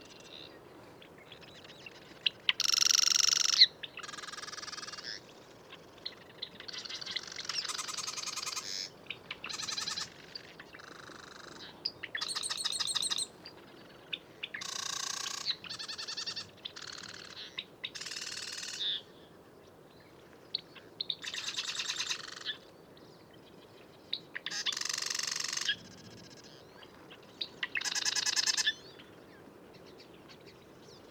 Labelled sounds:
Marsh Wren (Cistothorus palustris)
- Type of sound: song